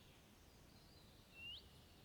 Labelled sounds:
Willow Warbler (Phylloscopus trochilus)
- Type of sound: call
- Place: Gmina Leoncin (near Wilków Polski), Powiat nowodworski, mazowieckie, Poland
- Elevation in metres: 70
- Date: 2019-07-05 08:19
- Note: Small village with dispersed buildings close to large forest complex. Recorder Zoom H1. No edit. The same bird as on XC673137